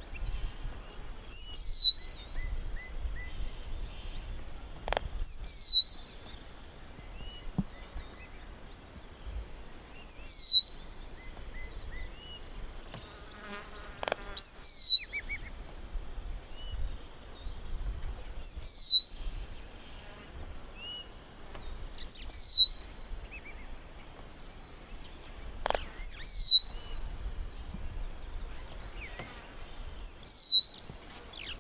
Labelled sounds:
Rufous-naped Lark (Mirafra africana)
- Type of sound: call